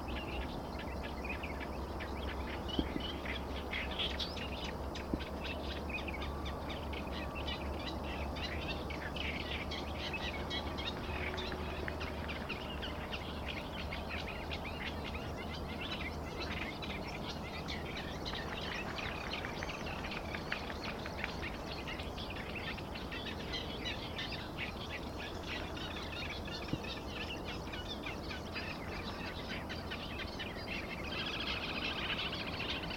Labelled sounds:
Eurasian Reed Warbler (Acrocephalus scirpaceus)
- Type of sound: song